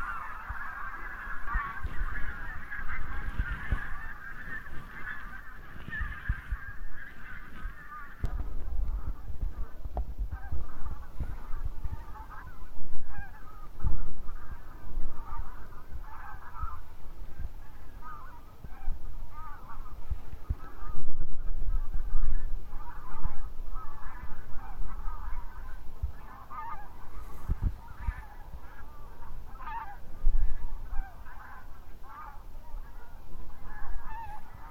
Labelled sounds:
Tundra Bean Goose (Anser serrirostris)